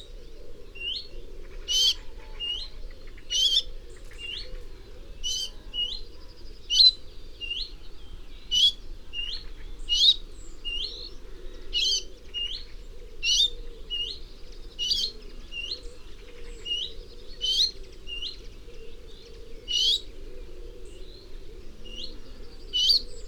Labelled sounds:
Willow Warbler (Phylloscopus trochilus)
- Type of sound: call